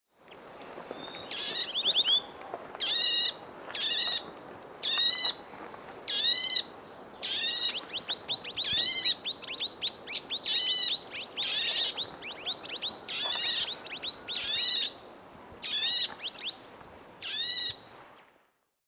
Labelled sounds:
Chestnut-vented Nuthatch (Sitta nagaensis)
- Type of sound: alarm call
- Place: Near Baishuitai, China
- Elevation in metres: 2750
- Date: 2008-06-07 09:30